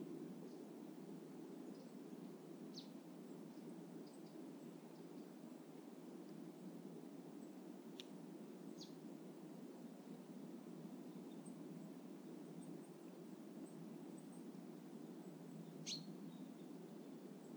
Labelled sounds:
Marsh Tit (Poecile palustris)
- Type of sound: call